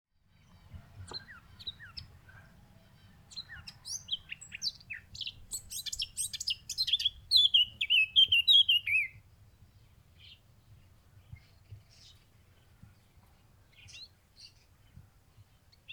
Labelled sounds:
Eurasian Blackcap (Sylvia atricapilla)
- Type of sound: imitation, song, mimicry/imitation
- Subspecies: pauluccii
- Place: Acquapendente, Province of Viterbo, Lazio, Italy
- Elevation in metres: 400
- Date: 2022-07-04 12:00